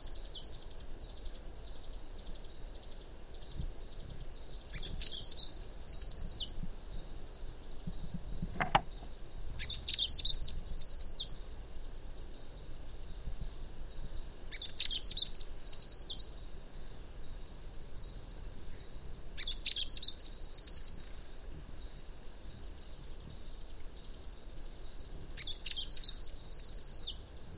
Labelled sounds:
Cinnamon-bellied Flowerpiercer (Diglossa baritula)
- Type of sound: song